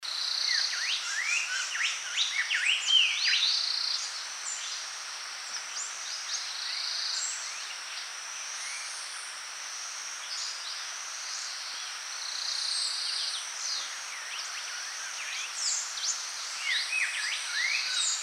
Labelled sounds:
Yellow-bellied Whistler (Pachycephala philippinensis)
- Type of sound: song
- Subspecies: apoensis
- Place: Trail to plateau, Samar National Park HQ, Eastern Visayas, Philippines
- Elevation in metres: 260
- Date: 2020-02-20 14:42